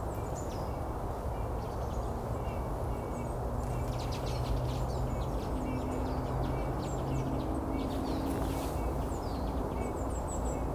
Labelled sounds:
Common Redpoll (Acanthis flammea)